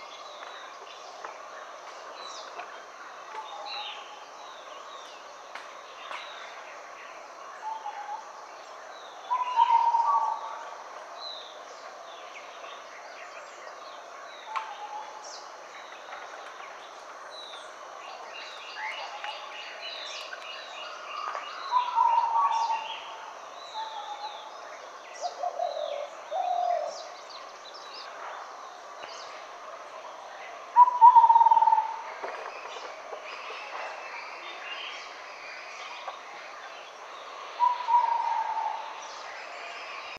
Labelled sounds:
Indian Scimitar Babbler (Pomatorhinus horsfieldii)
- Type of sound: song